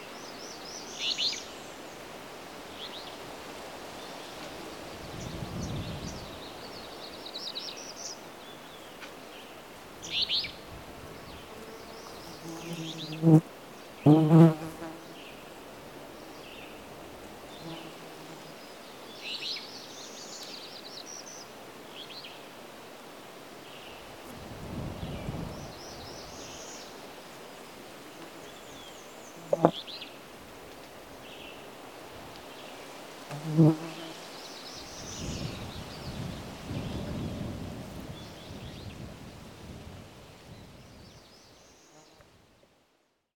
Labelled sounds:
Alder Flycatcher (Empidonax alnorum)